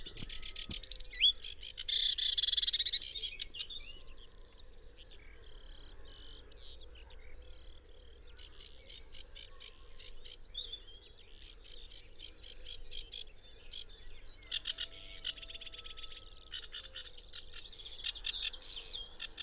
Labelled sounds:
Sedge Warbler (Acrocephalus schoenobaenus)
- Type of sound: song
- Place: Ryedale District (near Helperthorpe), North Yorkshire, England, United Kingdom
- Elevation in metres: 80
- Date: 2023-05-11 06:51